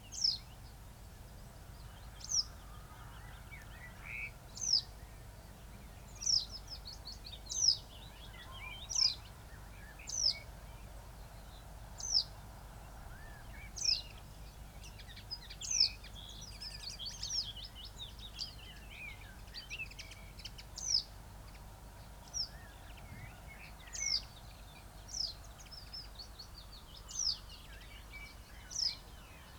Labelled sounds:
Western Yellow Wagtail (Motacilla flava)